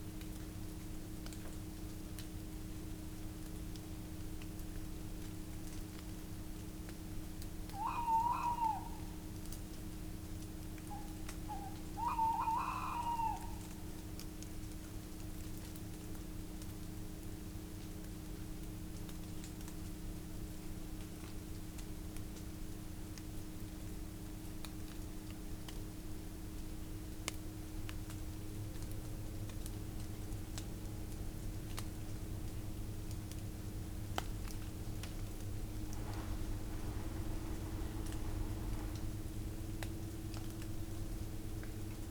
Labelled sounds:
Tawny Owl (Strix aluco)
- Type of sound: call